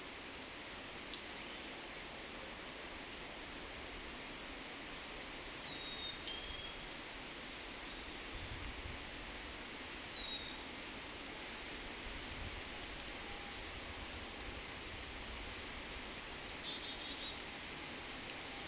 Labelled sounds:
Black-capped Chickadee (Poecile atricapillus)